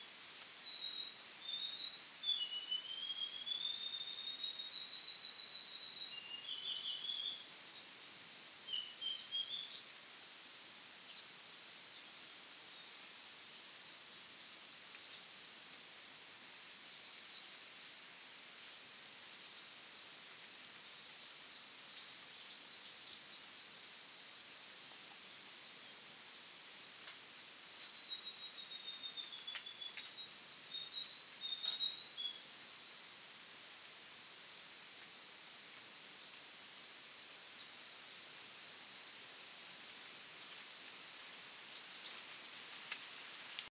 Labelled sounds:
Bagobo Babbler (Leonardina woodi)
- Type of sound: call